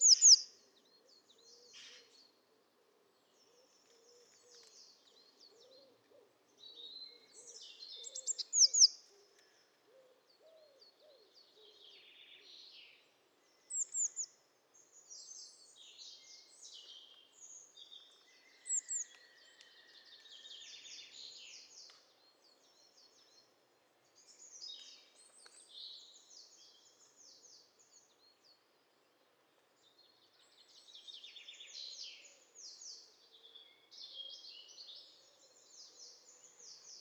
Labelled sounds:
Eurasian Blue Tit (Cyanistes caeruleus)
- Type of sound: song